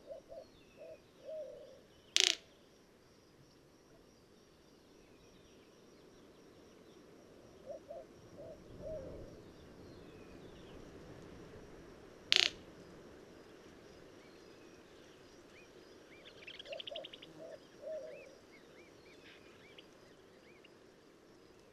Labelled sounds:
Greater Roadrunner (Geococcyx californianus)
- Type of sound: bill rattle